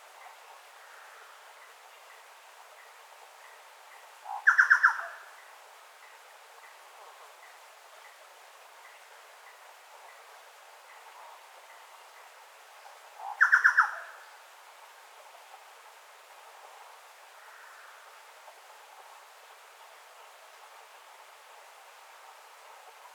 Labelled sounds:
Chucao Tapaculo (Scelorchilus rubecula)
- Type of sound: song